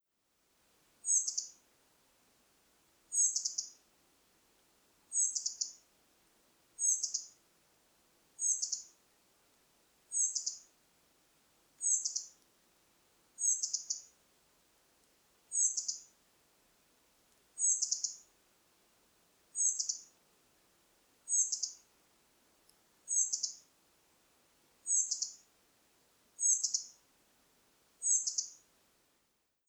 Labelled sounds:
Spotted Flycatcher (Muscicapa striata)
- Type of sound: alarm call
- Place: Lögda, Åsele Municipality, Västerbottens län, Sweden
- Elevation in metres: 260
- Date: 2019-07-11 05:00